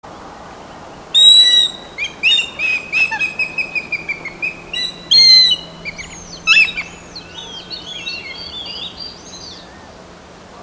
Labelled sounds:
Western Marsh Harrier (Circus aeruginosus)
- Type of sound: call
- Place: Kozlovskiy rayon, Chuvashia, Russian Federation
- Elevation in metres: 50
- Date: 2015-07-19 06:00